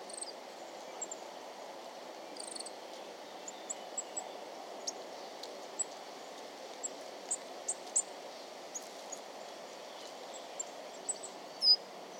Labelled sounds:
Coal Tit (Periparus ater)